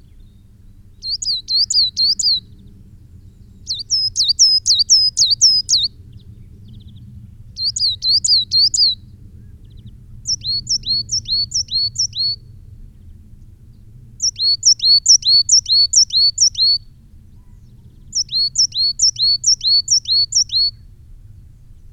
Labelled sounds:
Coal Tit (Periparus ater)
- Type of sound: song